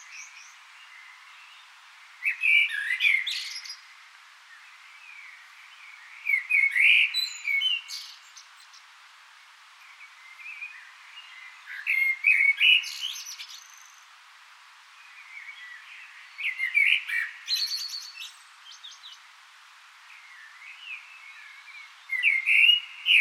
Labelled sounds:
Common Blackbird (Turdus merula)
- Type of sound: song